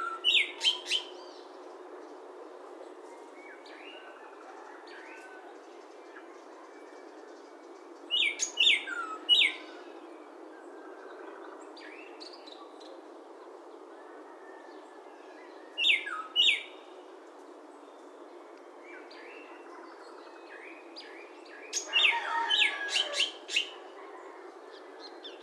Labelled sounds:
Blue Mockingbird (Melanotis caerulescens)
- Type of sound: song